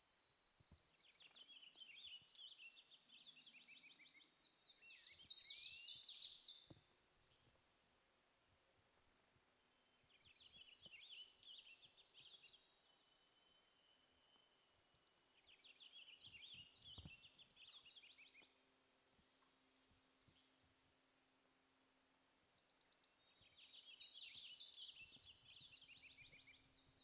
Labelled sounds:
Purple Finch (Haemorhous purpureus)
- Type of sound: song
- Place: Unorganized South Nipissing District, Nipissing District, Ontario, Canada
- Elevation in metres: 440
- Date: 2019-07-01 07:30